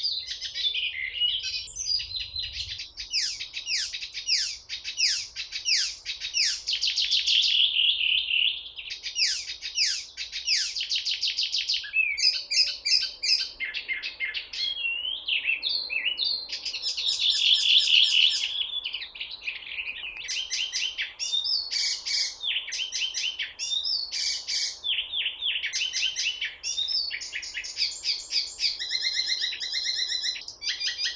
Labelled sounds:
Icterine Warbler (Hippolais icterina)
- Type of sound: song